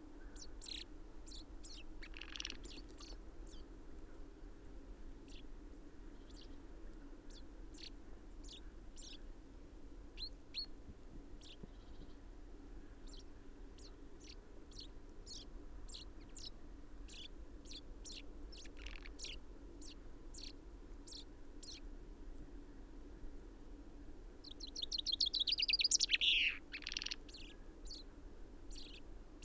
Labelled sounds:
Common Chaffinch (Fringilla coelebs)